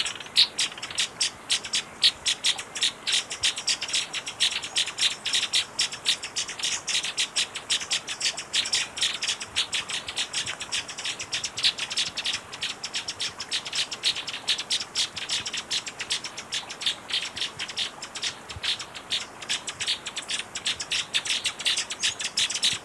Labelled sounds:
Rufous Wren (Cinnycerthia unirufa)
- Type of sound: alarm call